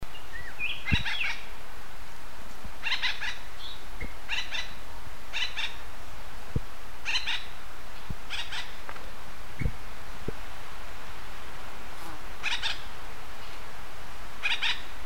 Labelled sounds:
Acorn Woodpecker (Melanerpes formicivorus)
- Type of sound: call
- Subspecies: angustifrons
- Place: Rio El Aguajo, near San Antonio de la Sierra, Baja Sur, Mexico
- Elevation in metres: 700
- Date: 2007-03-19 10:45
- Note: GPS 23° 39.032’ 109° 55.405’